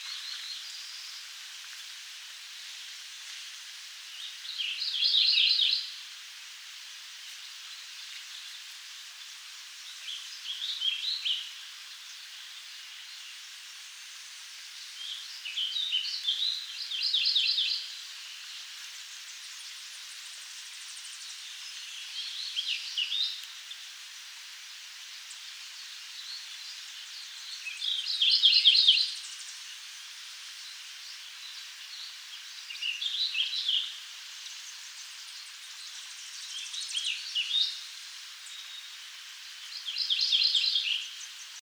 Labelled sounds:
Mourning Warbler (Geothlypis philadelphia)
- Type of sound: song